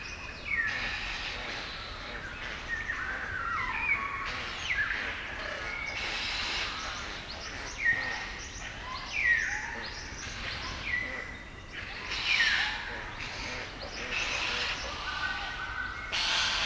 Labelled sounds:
Satin Bowerbird (Ptilonorhynchus violaceus)
- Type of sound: call